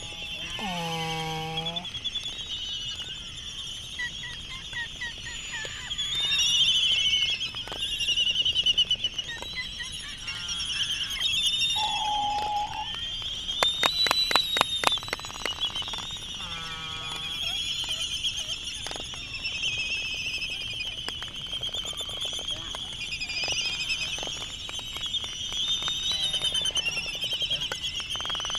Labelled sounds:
Laysan Albatross (Phoebastria immutabilis)